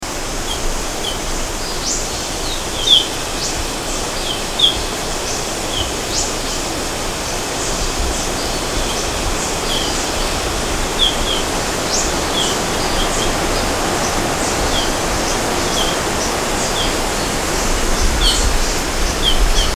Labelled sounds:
White-bellied Munia (Lonchura leucogastra)
- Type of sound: call
- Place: Calayan, Babuyan Islands, Philippines
- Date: 2004-01-04
- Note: small flock in ricefields calling